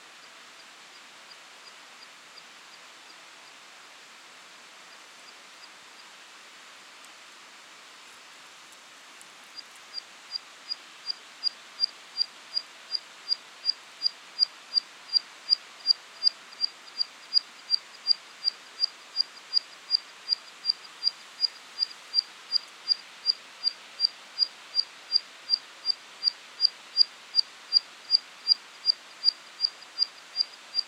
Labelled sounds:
Neddicky (Cisticola fulvicapilla)
- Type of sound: song